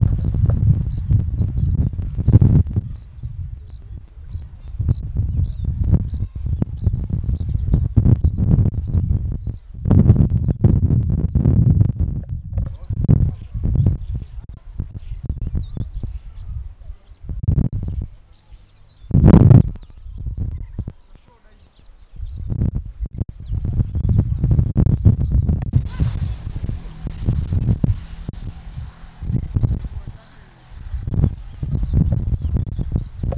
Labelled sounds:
Bronze Mannikin (Spermestes cucullata)
- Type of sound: call, song
- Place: Kingolwira, Morogoro, Tanzania
- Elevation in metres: 500
- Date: 2012-07-17 11:40